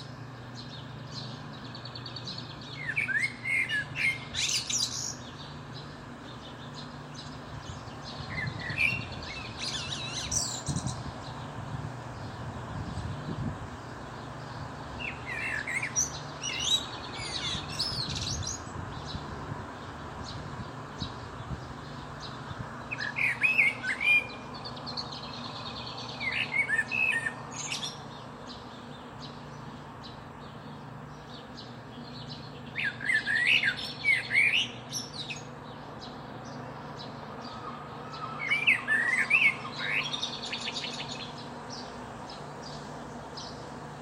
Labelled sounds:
Common Blackbird (Turdus merula)
- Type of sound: song